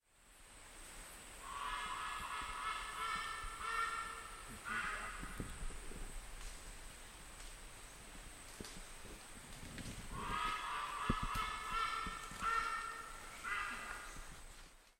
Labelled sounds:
Black-billed Brushturkey (Talegalla fuscirostris)
- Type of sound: call
- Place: Kwatu Lodge, Ketu River (Elevala River tributary), Western Province, Papua New Guinea
- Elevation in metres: 40
- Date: 2017-07-29 15:30
- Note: Not seen. Calling at some distance from forest off trail